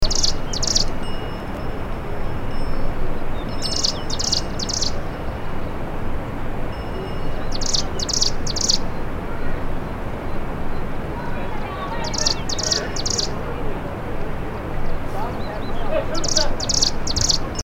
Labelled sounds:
Himalayan Prinia (Prinia crinigera)
- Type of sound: song
- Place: Tiger Leaping Gorge, midway, Yunnan, China
- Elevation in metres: 1960
- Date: 2012-06-12 11:20
- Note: Bird seen very poorly at some distance. Certainly a prinia so presumably this species